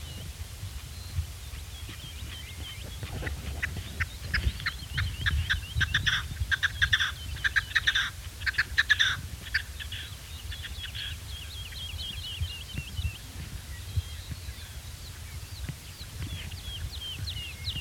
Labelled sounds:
Red-legged Partridge (Alectoris rufa)
- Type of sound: song